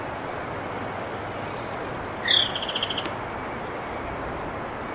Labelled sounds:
Masked Trogon (Trogon personatus)
- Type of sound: call
- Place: La Mucuy, Sierra Nevada NP, Merida, Venezuela
- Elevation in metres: 1700
- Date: 2008-04-20 10:30